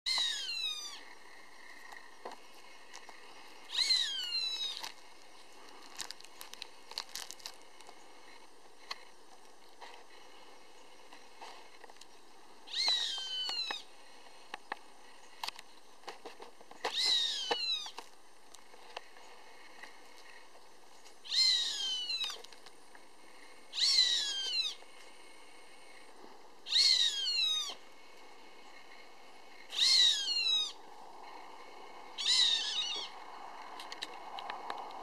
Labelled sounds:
Roadside Hawk (Rupornis magnirostris)
- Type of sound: song
- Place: Chamela, La Huerta, Jalisco, Mexico
- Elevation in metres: 30
- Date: 2016-02-20 10:40
- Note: Perched bird resting in 5 meters tree near of a small coastal lagoon